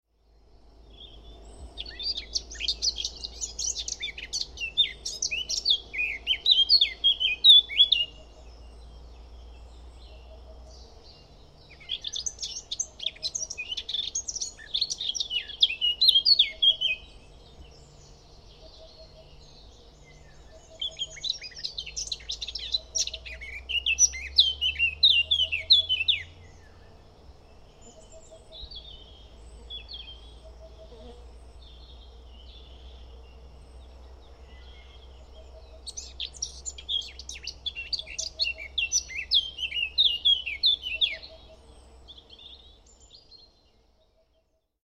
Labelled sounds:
Eurasian Blackcap (Sylvia atricapilla)
- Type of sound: song
- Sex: male
- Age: adult
- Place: Lagoa de Cospeito, Cospeito Lugo, Galicia, Spain
- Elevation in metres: 400
- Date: 2023-05-01 12:30